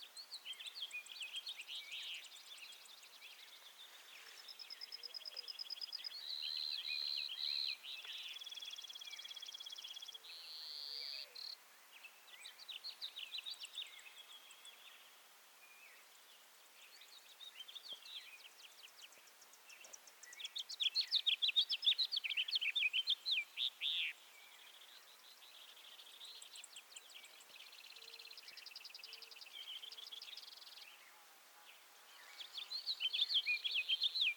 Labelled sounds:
Brewer's Sparrow (Spizella breweri)
- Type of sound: song